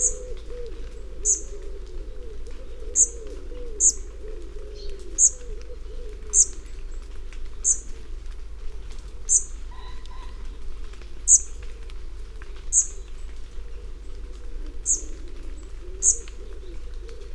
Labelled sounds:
Spotted Flycatcher (Muscicapa striata)
- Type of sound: call